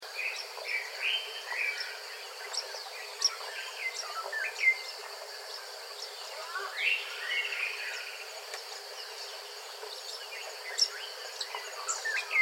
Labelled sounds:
White-browed Robin-Chat (Cossypha heuglini)
- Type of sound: call
- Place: Chiredzi, Masvingo Province, Zimbabwe
- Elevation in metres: 190
- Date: 2019-12-08 04:30